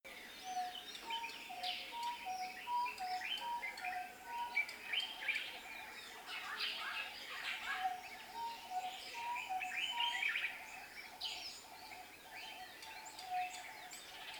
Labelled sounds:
Tropical Boubou (Laniarius major)
- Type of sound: song
- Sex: male
- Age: adult
- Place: Mbam et Djerem National Park, WCS headquarters, Cameroon
- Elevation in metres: 850
- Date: 2019-03-13 06:00
- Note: Same male as XC530247, but eight minutes later